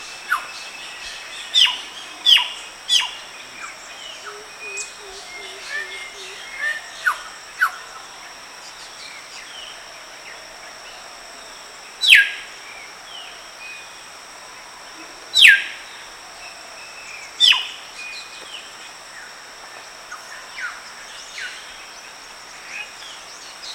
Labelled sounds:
Sri Lanka Hill Myna (Gracula ptilogenys)
- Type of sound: song
- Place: Kudawa town, Ratnapura, Sabaragamuwa Province, Sri Lanka
- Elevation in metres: 300
- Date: 2016-12-04 06:00